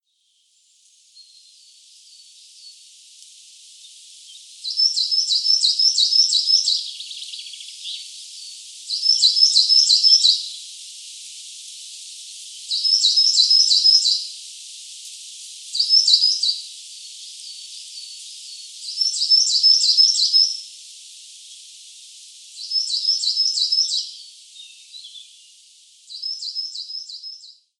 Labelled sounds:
Coal Tit (Periparus ater)
- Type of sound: song
- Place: Cesiomaggiore, Provincia di Belluno, Veneto, Italy
- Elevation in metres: 1200
- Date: 2017-06-11 09:30
- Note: - Editing: high pass filter, low pass filter, normalize, noise reduction - habitat: mixed forest (mostly beech and spruce), southern slope